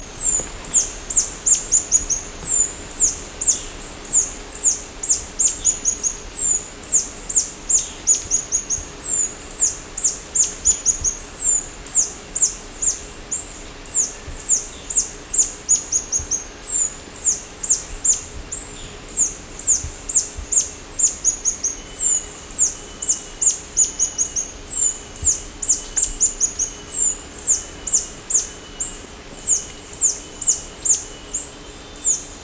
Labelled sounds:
Reddish Hermit (Phaethornis ruber)
- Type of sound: call
- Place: Noel Kempff Mercado National Park, Los Fierros, Bolivia
- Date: 2002-11-23 08:34
- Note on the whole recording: Perch height 4 m. Distance to mike: 10 m. long series of call notes. Habitat: Evergreen lowland forest, Terra firme forest. Ref: NKM10B200